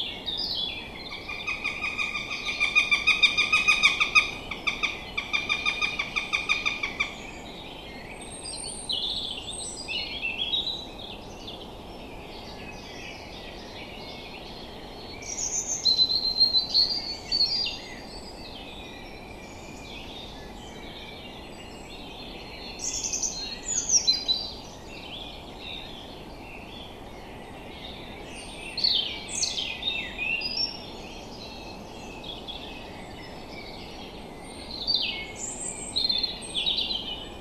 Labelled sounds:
Northern Goshawk (Accipiter gentilis)
- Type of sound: call